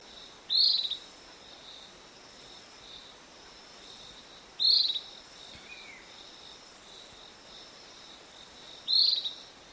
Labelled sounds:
Tropical Pewee (Contopus cinereus)
- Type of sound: song
- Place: Hato Viejo, El Sauce, León, Nicaragua
- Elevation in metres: 120
- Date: 2014-10-05 17:30